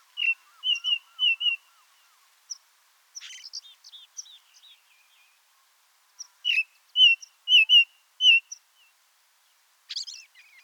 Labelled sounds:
Ring Ouzel (Turdus torquatus)
- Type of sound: song